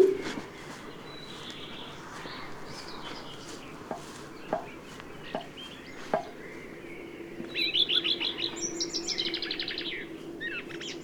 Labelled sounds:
Common Redstart (Phoenicurus phoenicurus)
- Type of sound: song